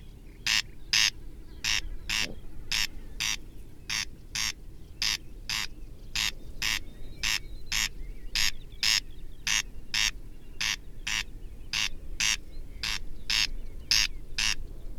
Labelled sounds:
Corn Crake (Crex crex)
- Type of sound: song